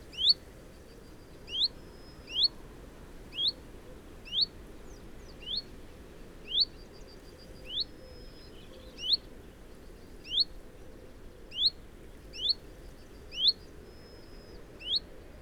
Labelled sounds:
Willow Warbler (Phylloscopus trochilus)